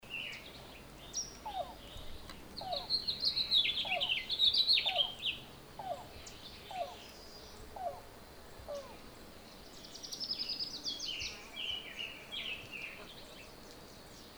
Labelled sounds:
Yellow-billed Cuckoo (Coccyzus americanus)
- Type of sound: song
- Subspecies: occidentalis
- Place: San Bernardino National Wildlife Refuge, Cochise County, Arizona, United States
- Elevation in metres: 1100
- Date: 2010-06-21 07:53